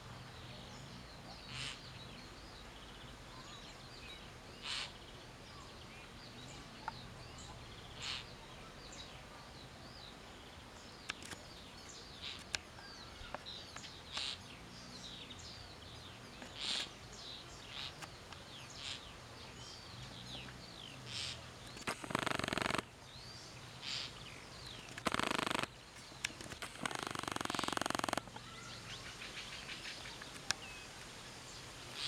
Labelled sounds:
Common Starling (Sturnus vulgaris)
- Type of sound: call